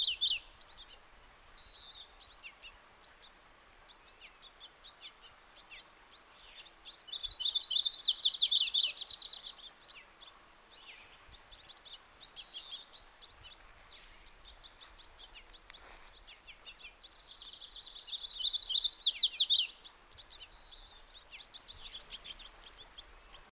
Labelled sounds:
Painted Whitestart (Myioborus pictus)
- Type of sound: song